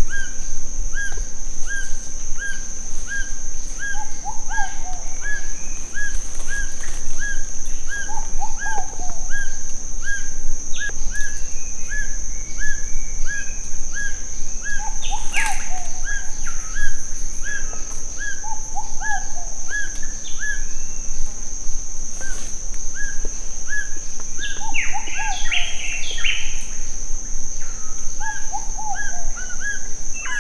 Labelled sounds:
Black Bushbird (Neoctantes niger)
- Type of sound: song